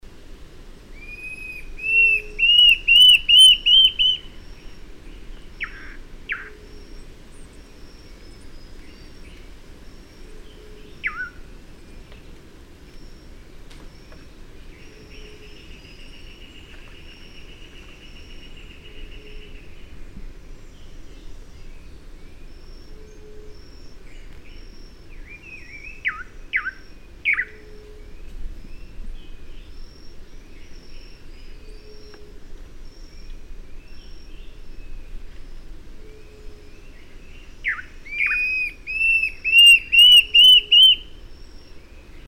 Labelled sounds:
Tufted Antshrike (Mackenziaena severa)
- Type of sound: song
- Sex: male
- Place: Parque do Zizo, Sao Paulo state, Brazil
- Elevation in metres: 700
- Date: 2006-11-05 12:24